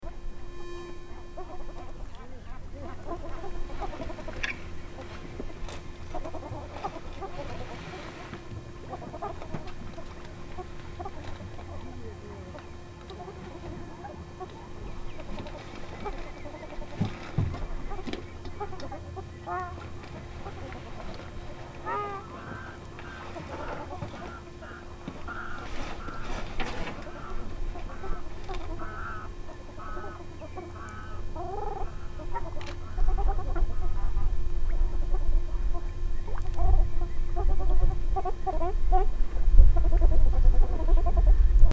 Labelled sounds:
Ruddy Shelduck (Tadorna ferruginea)
- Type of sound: call
- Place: Sichuan; Flower Lake on the edge of the Tibetan Plateau, nr Ruo Er Gai, China
- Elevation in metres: 3400
- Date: 2012-05-29 10:40
- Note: Calls from a flock on the lake - at least 80 birds together